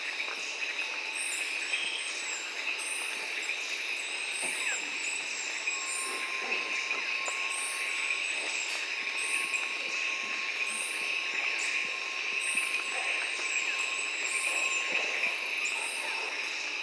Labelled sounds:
Masked Tanager (Stilpnia nigrocincta)
- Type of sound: song
- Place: Serranía Sadiri, Madidi NP, La Paz, Bolivia
- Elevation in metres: 900
- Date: 2017-11-06 05:30
- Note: Very high, headphones! Low-pass filtered at 400 Hz, intervals shortened to cut out (most of) the voices